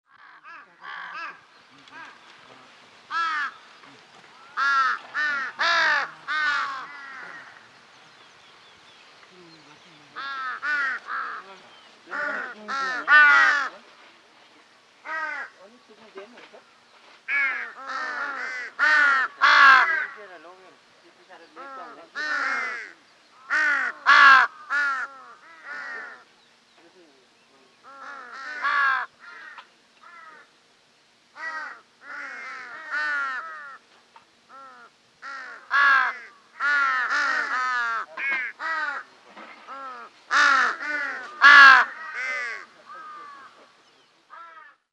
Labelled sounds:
Large-billed Crow (Corvus macrorhynchos)
- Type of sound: song
- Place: Sengor, Bhutan
- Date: 2003-04-12